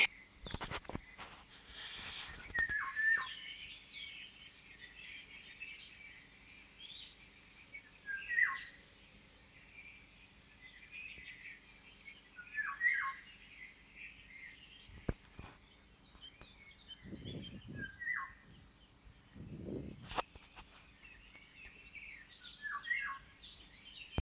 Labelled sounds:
Eurasian Golden Oriole (Oriolus oriolus)
- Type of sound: song
- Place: Płock, Płock, mazowieckie, Poland
- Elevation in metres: 80
- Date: 2015-06-10 03:30
- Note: Oiolus in Plock are most active during night - late morning